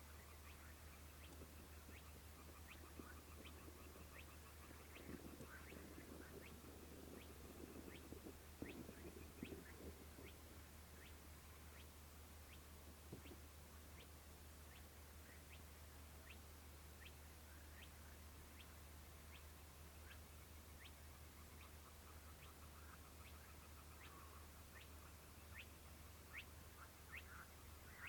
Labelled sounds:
Spotted Crake (Porzana porzana)
- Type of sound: song